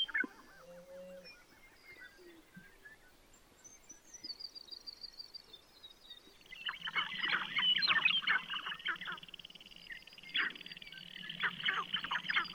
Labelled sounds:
Sharp-tailed Grouse (Tympanuchus phasianellus)
- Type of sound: lek display